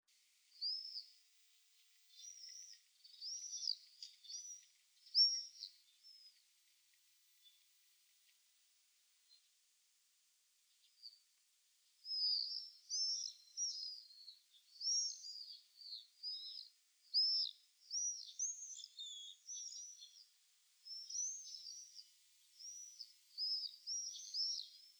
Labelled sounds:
Common Swift (Apus apus)
- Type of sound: call, flight call
- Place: 达来诺日镇, Hexigten Banner, Chifeng, Inner Mongolia, China
- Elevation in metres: 1300
- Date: 2023-08-03 04:54